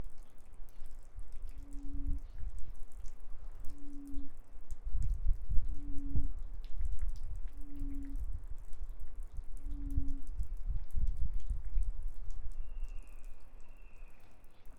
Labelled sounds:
Common Bronzewing (Phaps chalcoptera)
- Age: adult
- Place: Lewana Cottages, Southampton, Shire of Donnybrook-Balingup, Western Australia, Australia
- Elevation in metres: 100
- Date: 2021-10-04 17:30
- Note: Low-pass filter run in Audacity to remove rain sounds. Weather cloudy and raining